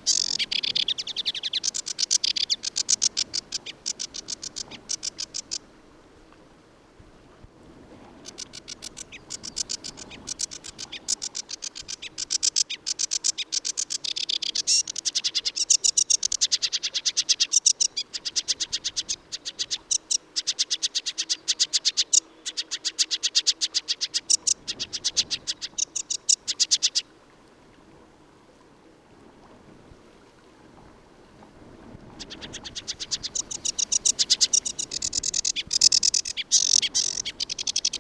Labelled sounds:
Sedge Warbler (Acrocephalus schoenobaenus)
- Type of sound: song